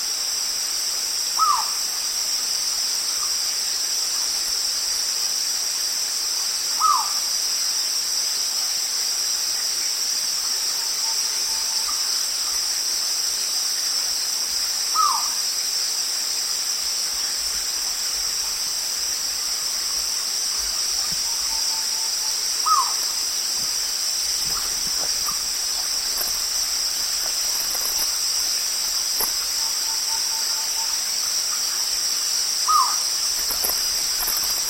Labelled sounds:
Bornean Banded Pitta (Hydrornis schwaneri)
- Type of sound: call
- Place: Paya Maga, Sarawak, Borneo, Malaysia
- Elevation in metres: 1200
- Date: 2014-11-01 10:30